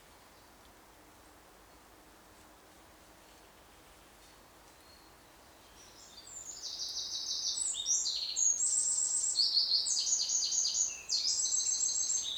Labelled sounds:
Eurasian Wren (Troglodytes troglodytes)
- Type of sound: song